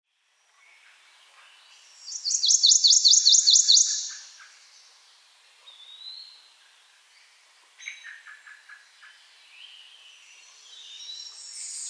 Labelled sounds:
Prothonotary Warbler (Protonotaria citrea)
- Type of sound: song
- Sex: male
- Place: Parc écologique de l'Anse du Port, Nicolet, Nicolet-Yamaska, Québec, Canada
- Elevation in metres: 10
- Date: 2016-06-04 09:26
- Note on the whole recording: Same individual featured in XC321705, now singing from different branches at mid-level. Habitat: mature deciduous forest, swamp